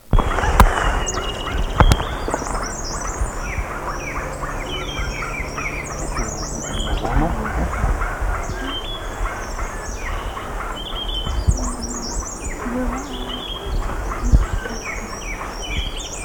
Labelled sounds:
Glossy-black Thrush (Turdus serranus)
- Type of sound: song
- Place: Ecuador Parque Nacional Podocarpus, sector Cajanuma, Loja, Ecuador
- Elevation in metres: 3000
- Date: 1996-11-15